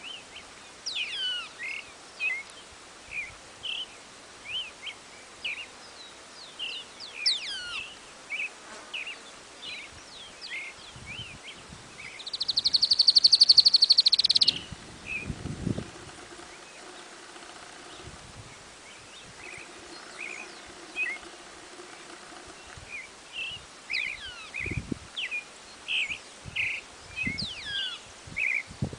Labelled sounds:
Long-tailed Cinclodes (Cinclodes pabsti)
- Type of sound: song
- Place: Cambará do Sul, Rio Grande do Sul, Brazil
- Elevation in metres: 950
- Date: 2011-11-29 13:27